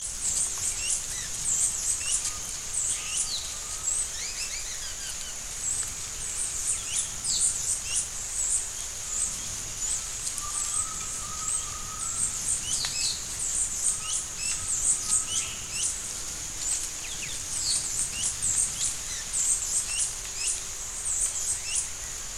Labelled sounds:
Cinnamon-throated Hermit (Phaethornis nattereri)
- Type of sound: song
- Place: Pantanal, Porto Jofre area, Mato Grosso, Brazil
- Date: 2005-07-29 12:00
- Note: ID certainty 90%. ID based on voice. (Archiv. tape 377 side B track 15 seq. A)